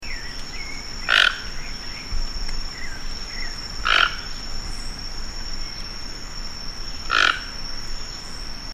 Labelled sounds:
Toco Toucan (Ramphastos toco)
- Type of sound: song
- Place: rio Casca, Chapada dos Guimarães municipaliity, Mato Grosso State, Brazil
- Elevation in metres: 360
- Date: 2009-11-09 09:00